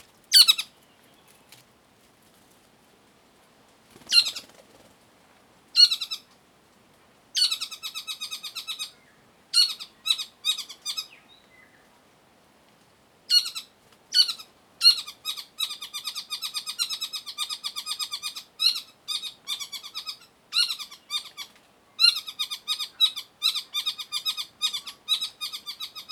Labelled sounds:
North Island Saddleback (Philesturnus rufusater)
- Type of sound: call